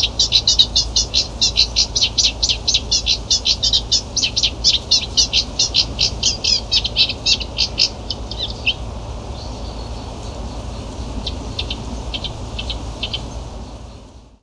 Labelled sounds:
Eurasian Reed Warbler (Acrocephalus scirpaceus)